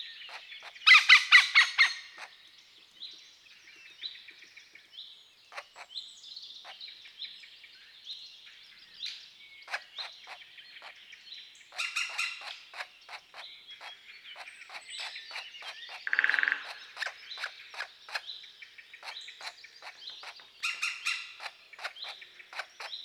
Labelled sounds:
European Green Woodpecker (Picus viridis)